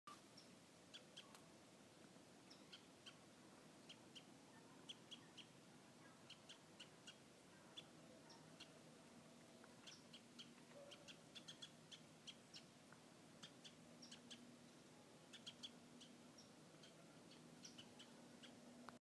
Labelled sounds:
Winter Wren (Troglodytes hiemalis)
- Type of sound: call
- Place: Rattlesnake Springs, Eddy County, New Mexico, United States
- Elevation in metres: 1100
- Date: 2015-11-23 07:30
- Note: eBird flagged this as a rare sp. for the area when I plugged it in while still in the field, so I grabbed a couple quick recordings. not the greatest, of course, having used an iPhone -- but certainly diagnostic of WIWR